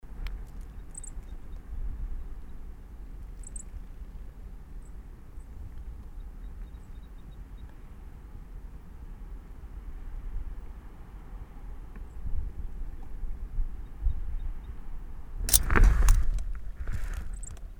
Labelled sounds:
Santa Marta Wren (Troglodytes monticola)
- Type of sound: call
- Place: Laguna #2, Complejo de Lagunas de Sevilla, Sierra Nevada de Santa Marta, Ciénaga, Magdalena, Colombia
- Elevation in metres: 3600
- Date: 2015-12-11 17:30
- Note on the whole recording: One individual calling naturally in patches of elfin forest with Libanothamnus sp., several other Asteracea, and grasses. December 2015 expedition to the highlands of the Sierra Nevada de Santa Marta to look for Blue-bearded Helmetcrest (Oxypogon cyanolaemus) My expedition photos clicking HERE Sebastian's expedition photos clicking HERE